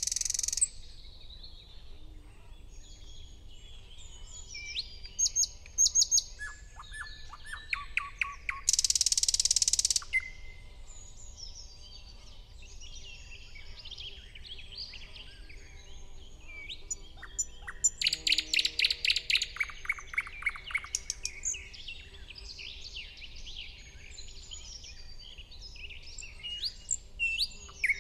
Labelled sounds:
Thrush Nightingale (Luscinia luscinia)
- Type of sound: song